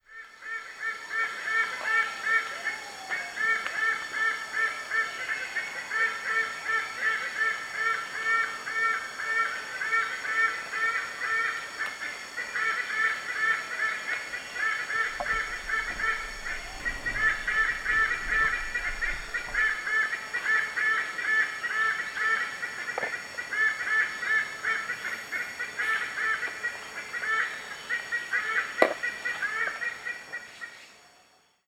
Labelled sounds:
White-bellied Sea Eagle (Haliaeetus leucogaster)
- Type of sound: call
- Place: Khlong Suan, Khlong Saeng Wildlife Sanctuary, Suratthani Province, Thailand
- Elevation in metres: 130
- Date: 2015-12-25 11:30